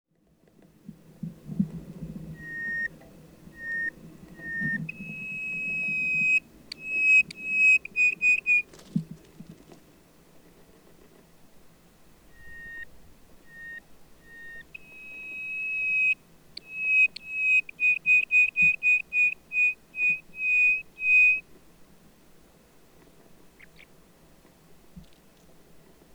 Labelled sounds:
Greater Hoopoe-Lark (Alaemon alaudipes)
- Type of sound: song
- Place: Tata, Guelmim-Es Semara, Morocco
- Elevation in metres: 550
- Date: 2000-03-07 14:30